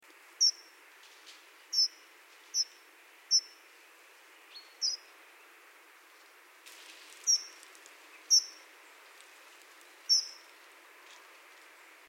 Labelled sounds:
Dunnock (Prunella modularis)
- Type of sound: call
- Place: United Kingdom Potters Bar, Herts, United Kingdom
- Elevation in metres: 100
- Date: 2010-12-05